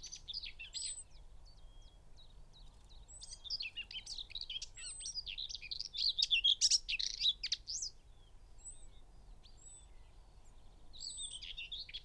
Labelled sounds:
Common Whitethroat (Curruca communis)
- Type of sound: song